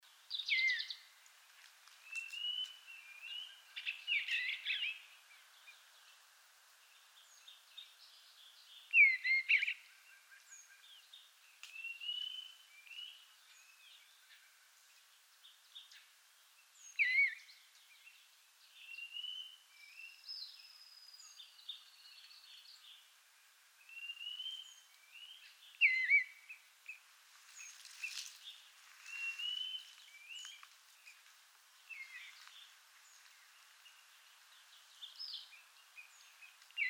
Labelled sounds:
Eastern Bluebird (Sialia sialis)
- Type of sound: song
- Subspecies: fulva
- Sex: male
- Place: Mesa El Campanero, Yécora, Sonora, Mexico
- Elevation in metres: 2100
- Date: 2018-05-17 06:23
- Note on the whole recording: male singing from a branch almost at the top of a 15-17m pine, same bird as in earlier recordings, now seen